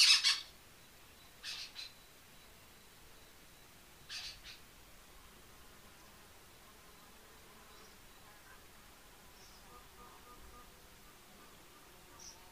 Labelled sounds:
Lesser Kestrel (Falco naumanni)